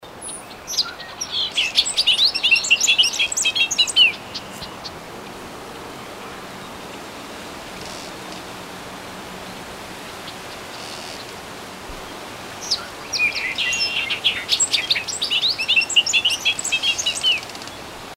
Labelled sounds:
Bobolink (Dolichonyx oryzivorus)
- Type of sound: song
- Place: Standifer Gap Marsh, Chattanooga, Tennessee, United States
- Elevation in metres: 700
- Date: 2012-04-22
- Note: Two males, one singing from willows next to the marsh